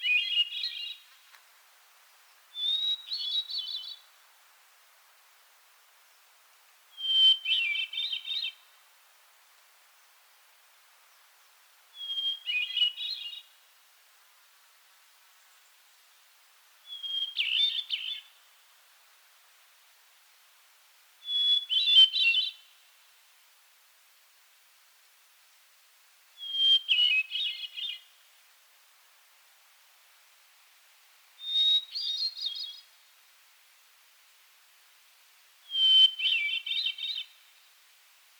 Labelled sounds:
Hermit Thrush (Catharus guttatus)
- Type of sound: song